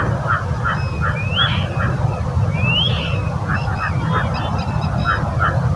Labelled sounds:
Black-winged Kite (Elanus caeruleus)
- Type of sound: call
- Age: adult
- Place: Chennai, Kanchipuram, Tamil Nadu, India
- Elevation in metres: 0
- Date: 2019-12-25 09:30
- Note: The bird which was being mobbed by a murder of house and large-biled crows had takekn refuge in a thicket and was calling from there occasionally